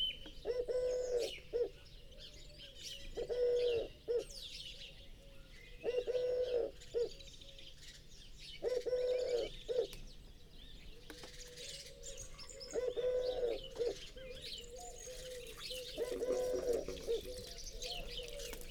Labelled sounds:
Eurasian Collared Dove (Streptopelia decaocto)